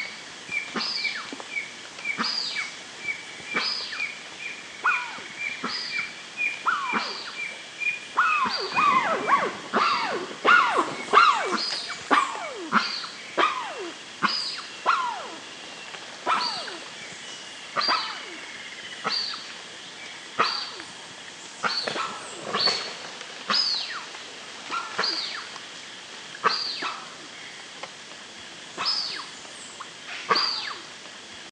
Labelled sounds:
Bare-faced Curassow (Crax fasciolata)